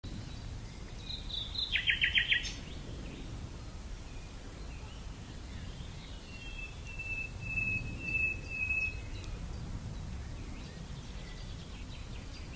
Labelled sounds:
Common Nightingale (Luscinia megarhynchos)
- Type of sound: song
- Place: Lummen, Limburg, Vlaams Gewest, Belgium
- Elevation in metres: 20
- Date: 2015-05-08 19:00